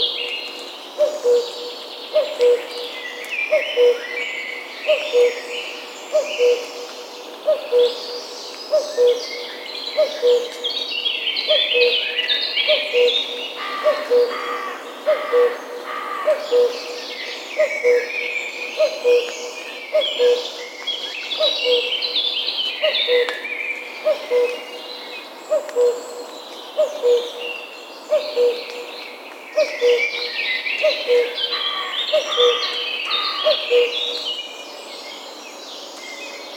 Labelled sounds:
Common Cuckoo (Cuculus canorus)
- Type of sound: song